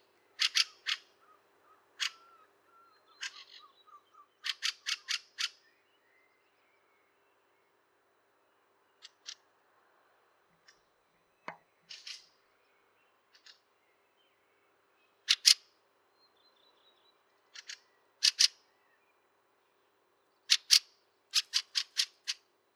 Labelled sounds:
Fieldfare (Turdus pilaris)
- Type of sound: call